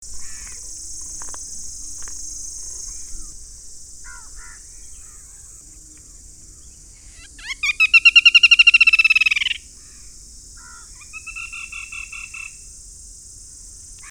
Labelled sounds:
Black-rumped Flameback (Dinopium benghalense)
- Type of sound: call
- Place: Odxel, Goa, India
- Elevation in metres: 20
- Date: 2010-04-28 10:30